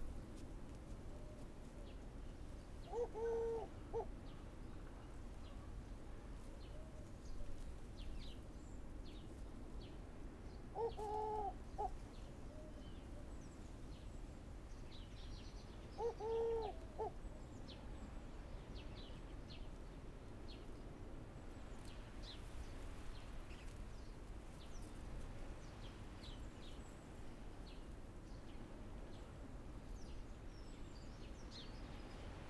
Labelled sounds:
Eurasian Collared Dove (Streptopelia decaocto)